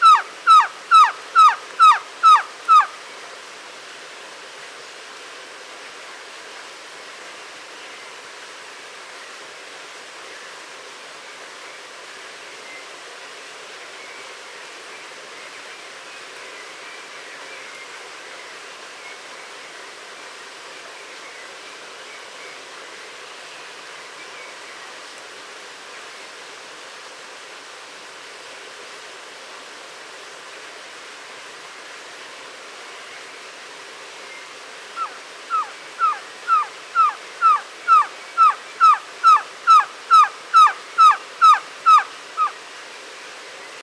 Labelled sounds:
Green-backed Trogon (Trogon viridis)
- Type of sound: song